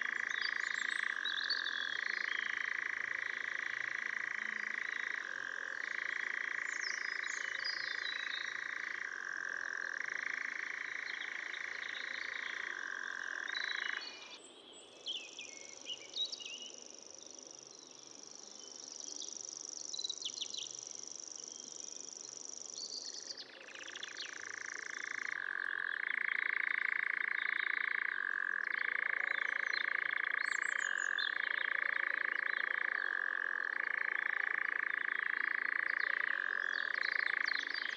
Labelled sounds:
European Nightjar (Caprimulgus europaeus)
- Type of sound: song